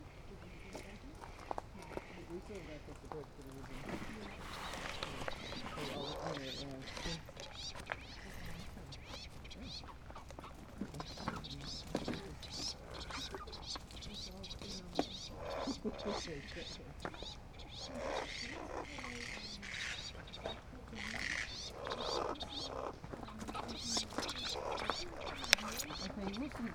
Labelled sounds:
Brown Teal (Anas chlorotis)
- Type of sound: alarm call, call
- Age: juvenile
- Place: Wellington, Wellington City, Wellington, New Zealand
- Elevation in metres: 150
- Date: 2015-03-01 20:00
- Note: Both contact calls and alarm call while chasing away a Mallard x Pacific Black Duck hybrid